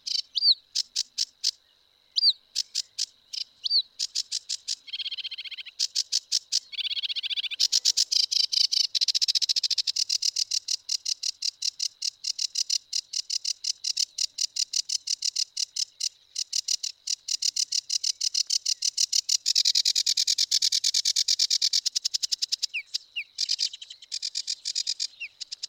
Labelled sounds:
Sedge Warbler (Acrocephalus schoenobaenus)
- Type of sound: song